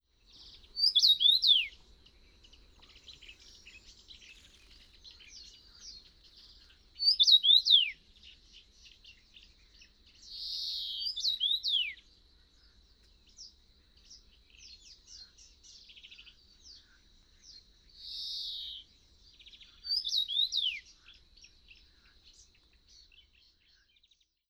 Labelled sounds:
Common Rosefinch (Carpodacus erythrinus)
- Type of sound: song
- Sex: male
- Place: Uckermark (near Schwedt), Gatow, Fiddichower Polder, Brandenburg, Germany
- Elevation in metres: 0
- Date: 2023-06-18 07:59